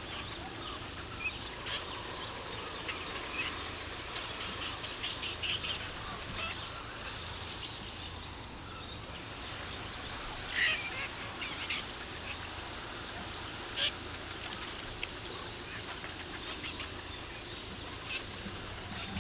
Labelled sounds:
Chinese Penduline Tit (Remiz consobrinus)
- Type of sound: call